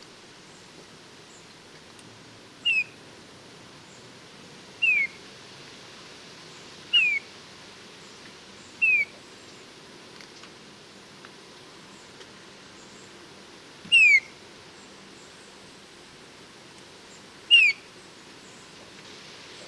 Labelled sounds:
Eurasian Bullfinch (Pyrrhula pyrrhula)
- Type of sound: call